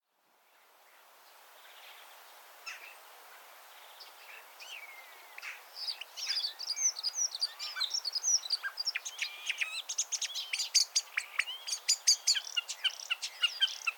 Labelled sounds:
Common Starling (Sturnus vulgaris)
- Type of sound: imitation, song, mimicry/imitation
- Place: Landsort, Nynäshamn Municipality, Stockholms län, Sweden
- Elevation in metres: 10
- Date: 2021-04-10 15:00